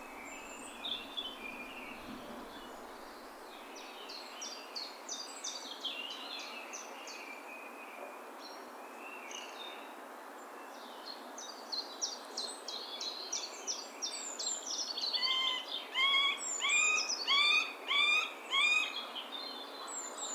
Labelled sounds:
Middle Spotted Woodpecker (Dendrocoptes medius)
- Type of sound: song